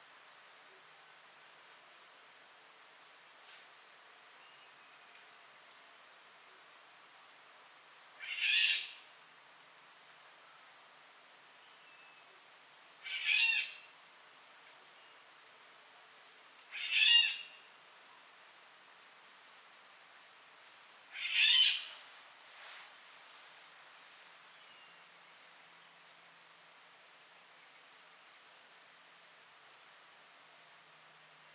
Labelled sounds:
Eurasian Golden Oriole (Oriolus oriolus)
- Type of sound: call